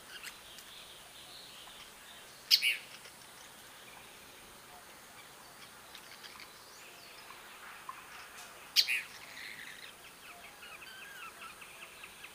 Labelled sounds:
Cassin's Kingbird (Tyrannus vociferans)
- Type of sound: call